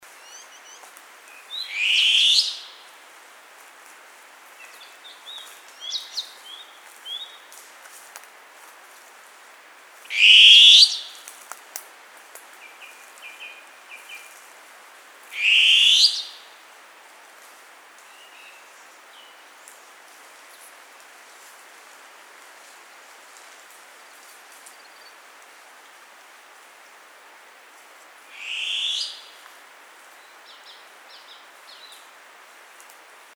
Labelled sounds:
Pacific Long-tailed Cuckoo (Urodynamis taitensis)
- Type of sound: song
- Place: Gunn Lake Nature Trail, Fiordland National Park, Southland District, Southland, New Zealand
- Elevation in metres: 480
- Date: 2014-11-24 17:00
- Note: Probably response to playback from an unseen bird (same as in XC207336) about 15m up in canopy of Nothofagus forest. Later, the bird was seen as it flew across an opening in response to further playback